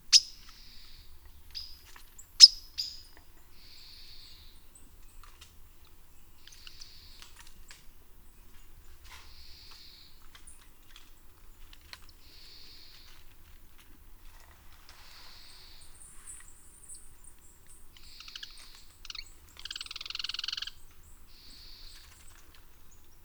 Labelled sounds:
Buffy Tuftedcheek (Pseudocolaptes lawrencii)